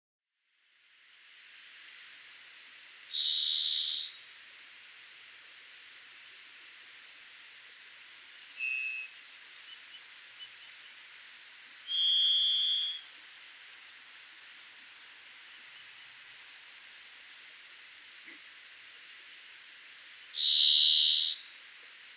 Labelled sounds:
Varied Thrush (Ixoreus naevius)
- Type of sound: song
- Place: Seward, Kenai Peninsula Borough, Alaska, United States
- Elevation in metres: 20
- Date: 2016-06-04 05:30